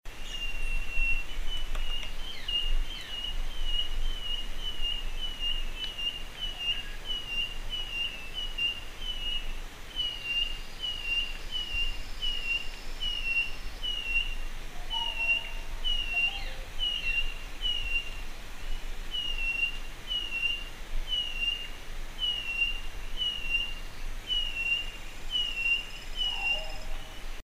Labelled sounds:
Cinereous Mourner (Laniocera hypopyrra)
- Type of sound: song
- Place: Garimpinho, Araguaína, TO, Brazil
- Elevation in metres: 190
- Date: 2013-11-30 09:30